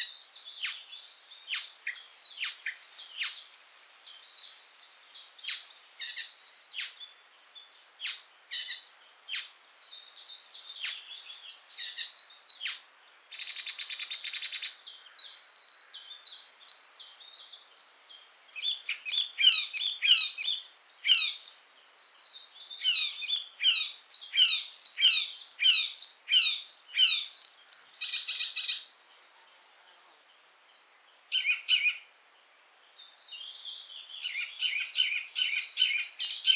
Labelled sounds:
Icterine Warbler (Hippolais icterina)